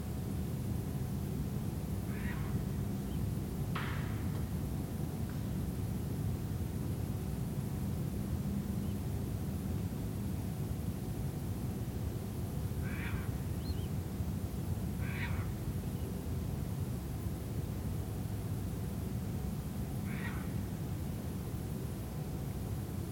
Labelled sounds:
Caspian Tern (Hydroprogne caspia)
- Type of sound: nocturnal flight call
- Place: Kalmthout, Antwerpen, Vlaanderen, Belgium
- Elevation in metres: 20
- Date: 2020-09-10 02:00